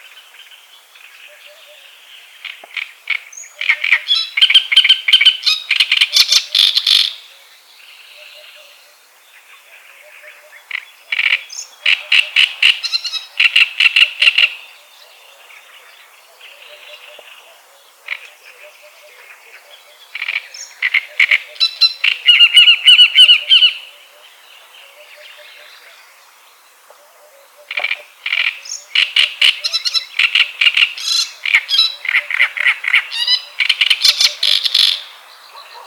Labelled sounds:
Great Reed Warbler (Acrocephalus arundinaceus)
- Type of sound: song